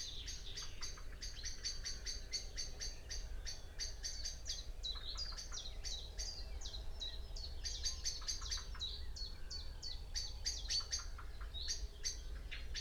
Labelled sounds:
Carrion Crow (Corvus corone)